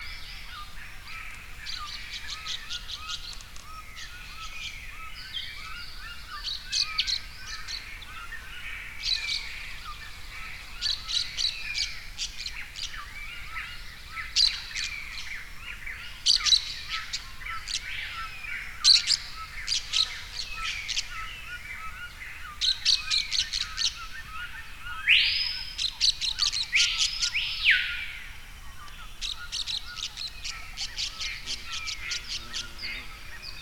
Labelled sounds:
Golden-winged Parakeet (Brotogeris chrysoptera)
- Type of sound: call
- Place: Rio Cristalino Jungle Lodge, Mato Grosso, Brazil
- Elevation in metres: 200
- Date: 2005-07-24 07:15
- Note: ID certainty 100%. (Archiv. tape 374 side A track 34 seq. B)